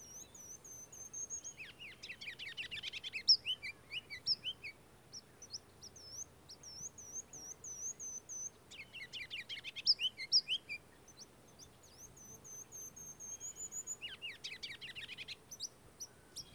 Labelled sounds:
Ruby-crowned Kinglet (Corthylio calendula)